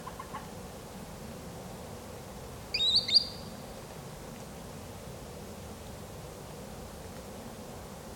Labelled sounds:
Green Sandpiper (Tringa ochropus)
- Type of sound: nocturnal flight call
- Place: Rochefort, Namur, Wallonie, Belgium
- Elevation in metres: 240
- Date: 2023-08-04 05:11